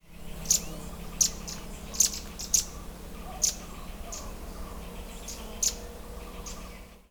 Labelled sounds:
Cuban Bullfinch (Melopyrrha nigra)
- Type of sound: alarm call
- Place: Vinales, Pinar del Río, Cuba
- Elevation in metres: 160
- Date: 2022-02-28 17:30
- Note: Alarm call at presence of Cuban Pygmy Owl